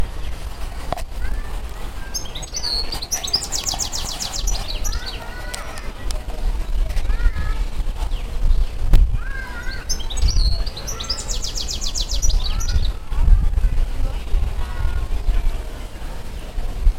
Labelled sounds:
European Goldfinch (Carduelis carduelis)
- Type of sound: song
- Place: Antakalnio seniūnija (near Vilnius), Vilniaus miesto savivaldybė, Vilnius County, Lithuania
- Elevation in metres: 140
- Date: 2014-05-24 14:00
- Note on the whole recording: Sunny day